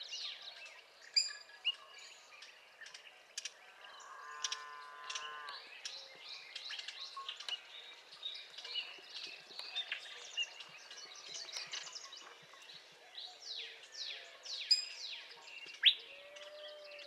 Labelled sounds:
Curve-billed Thrasher (Toxostoma curvirostre)
- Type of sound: call